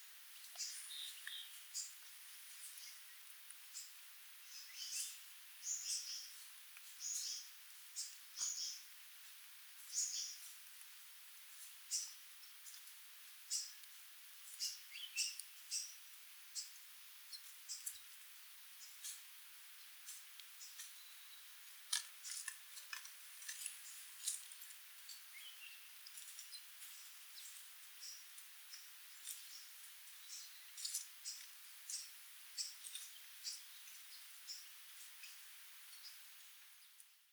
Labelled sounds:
Sooty Babbler (Stachyris herberti)
- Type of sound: call